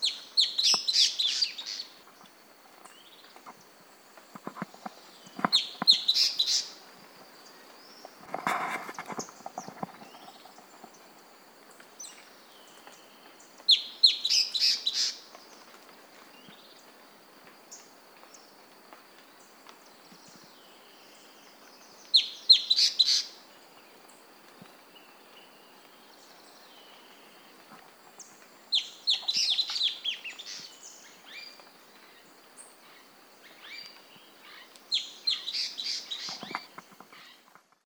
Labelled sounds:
Streak-headed Antbird (Drymophila striaticeps)